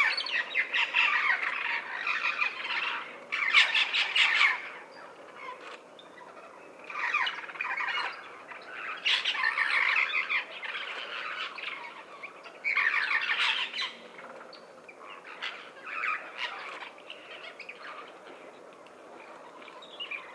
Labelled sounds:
White-fronted Amazon (Amazona albifrons)